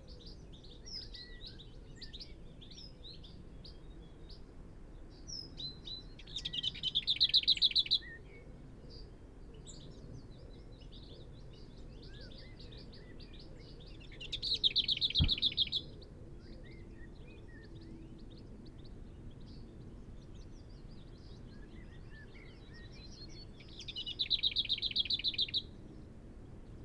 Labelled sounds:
Lesser Whitethroat (Curruca curruca)
- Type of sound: song